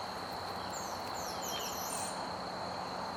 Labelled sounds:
Variegated Flycatcher (Empidonomus varius)
- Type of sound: song
- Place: Parque Estadual Altamiro de Moura Pacheco, Goianápolis, Goiás, Brazil
- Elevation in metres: 800
- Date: 2022-10-20 6:37